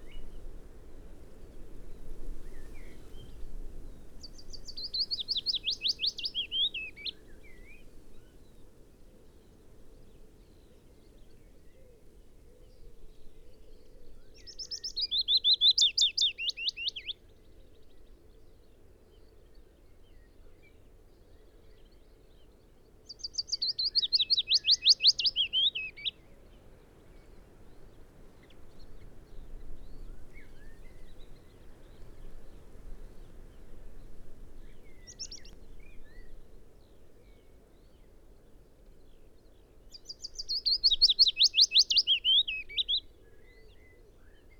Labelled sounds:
Willow Warbler (Phylloscopus trochilus)
- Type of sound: song